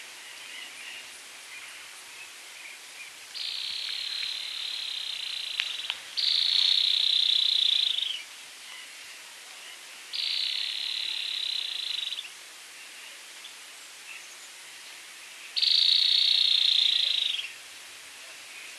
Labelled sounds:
Tufted Tit-Tyrant (Anairetes parulus)
- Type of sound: call